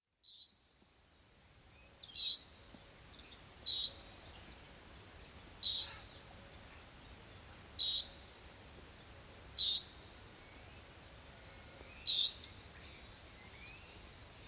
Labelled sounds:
Iberian Grey Shrike (Lanius meridionalis)
- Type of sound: song
- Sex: male
- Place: Paul do Boquilobo, Golegã, Santarém District, Portugal
- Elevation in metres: 20
- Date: 2013-10-13 08:00
- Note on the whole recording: A male singing in the morning perched on a willow tree